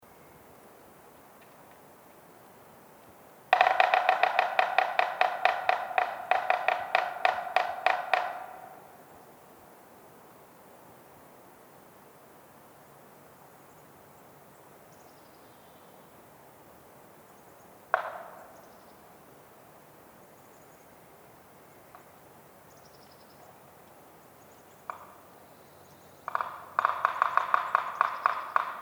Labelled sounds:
Yellow-bellied Sapsucker (Sphyrapicus varius)
- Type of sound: drumming
- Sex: male
- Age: adult
- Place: Lancy Brook Wetlands Brookline / Mason, Hillsborough County, New Hampshire, United States
- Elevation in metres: 110
- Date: 2020-04-12 10:00